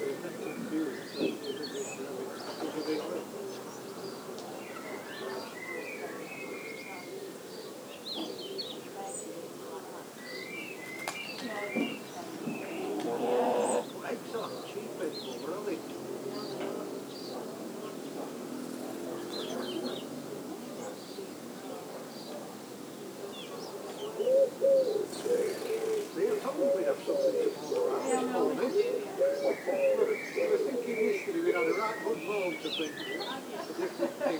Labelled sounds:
Woodlark (Lullula arborea)
- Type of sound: call, flight call
- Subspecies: arborea
- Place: Knott End-on-Sea, Fylde, Lancashire, England, United Kingdom
- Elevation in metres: 0
- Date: 2022-04-21 07:06